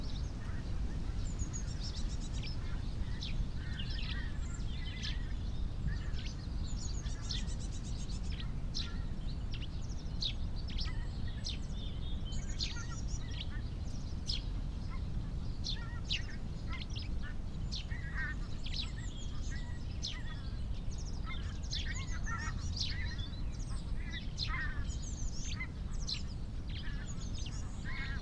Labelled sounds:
Pink-footed Goose (Anser brachyrhynchus)
- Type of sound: call, flight call
- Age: adult
- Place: Ryedale District (near Helperthorpe), North Yorkshire, England, United Kingdom
- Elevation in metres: 80
- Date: 2024-02-04 09:30
- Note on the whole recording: Pink-footed geese ... from an extended time edited extended recording ... background noise